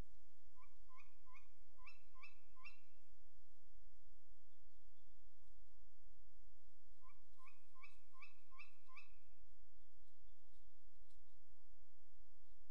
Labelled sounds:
Tawny Owl (Strix aluco)
- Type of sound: call